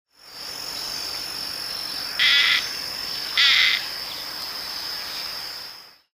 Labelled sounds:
Snail Kite (Rostrhamus sociabilis)
- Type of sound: call
- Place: Lakefront Park, Saint Cloud, Osceola County, Florida, United States
- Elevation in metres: 20
- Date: 2017-02-28 08:04
- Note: hidden in marsh